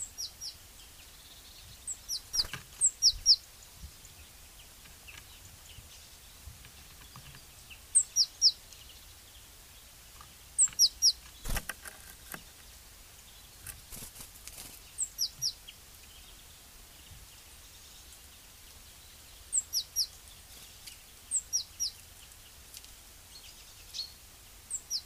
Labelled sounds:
Great Tit (Parus major)
- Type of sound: call